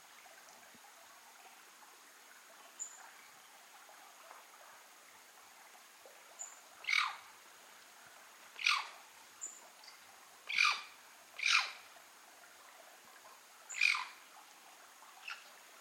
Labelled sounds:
Black-throated Magpie-Jay (Calocitta colliei)
- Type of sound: call